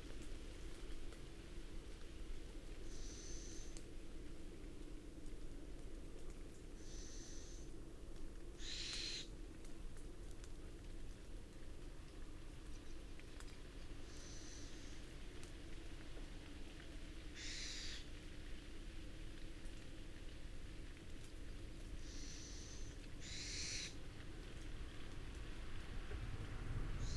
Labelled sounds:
Little Owl (Athene noctua)
- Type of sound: call